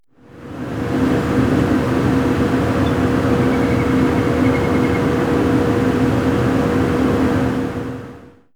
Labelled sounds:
Little Grebe (Tachybaptus ruficollis)
- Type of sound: flight call, nocturnal flight call
- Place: Castelnau-le-Lez, Hérault, Occitanie, France
- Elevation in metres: 40
- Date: 2020-03-30 23:00